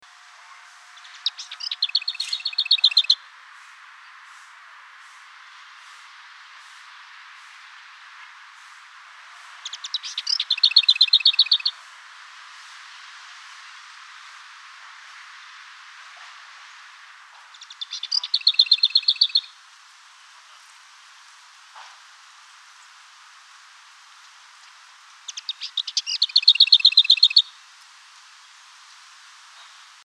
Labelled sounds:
Lesser Whitethroat (Curruca curruca)
- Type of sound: song
- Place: Holskottelanden, Enschede, Overijssel, Netherlands
- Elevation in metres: 40
- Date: 2017-05-27 16:28
- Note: This adds to my collection "In the Garden" series